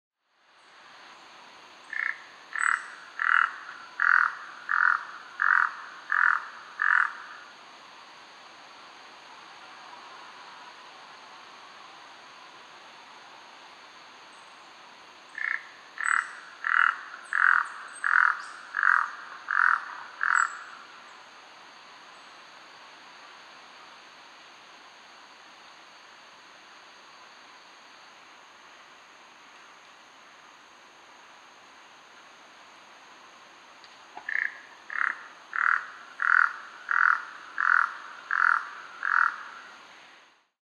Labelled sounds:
Guianan Toucanet (Selenidera piperivora)
- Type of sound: call
- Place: Brownsberg, Brokopondo, Suriname
- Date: 2014-03-19 08:00